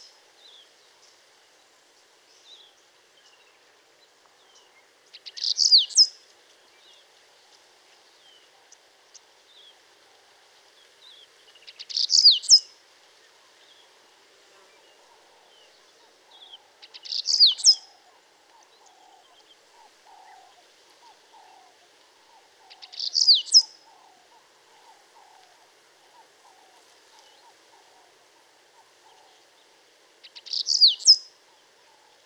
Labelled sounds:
Cinnamon-breasted Bunting (Emberiza tahapisi)
- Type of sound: song